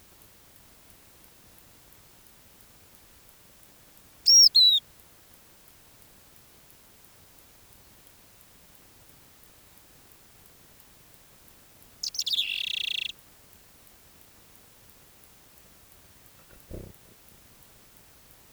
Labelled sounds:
Streaked Scrub Warbler (Scotocerca inquieta)
- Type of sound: song
- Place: Ramat Negev Regional Council, Southern District, Israel
- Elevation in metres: 550
- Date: 2023-06-24 07:28
- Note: Bird sitting next to Audiomoth